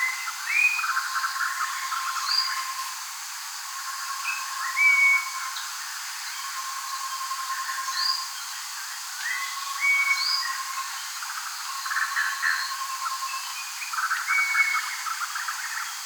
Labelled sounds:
Tanzanian Illadopsis (Illadopsis distans)
- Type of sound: song